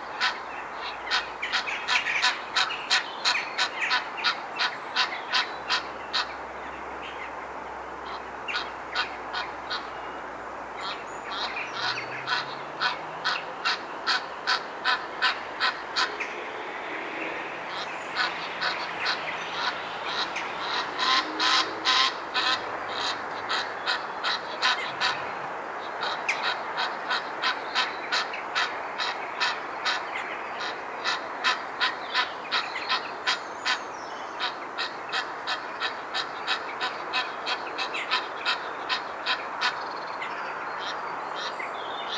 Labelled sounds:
Egyptian Goose (Alopochen aegyptiaca)